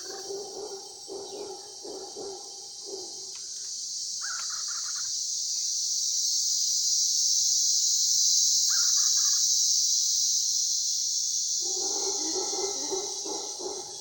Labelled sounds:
Black-crowned Antshrike (Thamnophilus atrinucha)
- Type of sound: call